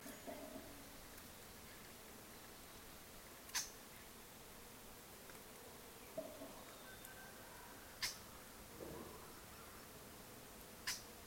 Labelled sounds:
Rufous-necked Foliage-gleaner (Syndactyla ruficollis)
- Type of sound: territorial vocalisation?
- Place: Reserva Jorupe (general reference point-Lodge & Reserve), Ecuador
- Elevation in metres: 500
- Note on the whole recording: some low pitch 'tcheck' notes with some variation in time between each one